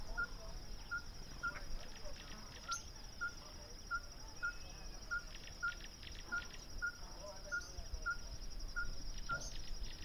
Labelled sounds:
Red-fronted Tinkerbird (Pogoniulus pusillus)
- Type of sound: song
- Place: Satao Elerai, Kajiado County, Kenya
- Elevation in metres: 1500
- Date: 2017-12-26 08:30